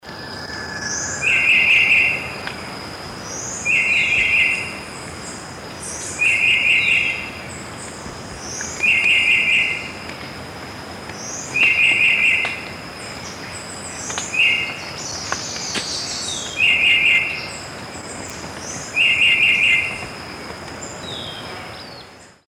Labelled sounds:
White-breasted Wood Wren (Henicorhina leucosticta)
- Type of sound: song
- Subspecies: hauxwelli
- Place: Napo: 3 km NW Guagua Sumaco, Ecuador
- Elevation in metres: 1260
- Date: 1996-08-26